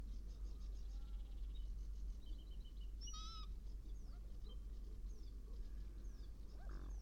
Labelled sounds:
Northern Lapwing (Vanellus vanellus)
- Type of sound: nocturnal flight call
- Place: Tacumshin Lake (East End), County Wexford, Ireland
- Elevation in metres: 0
- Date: 2022-07-09 02:00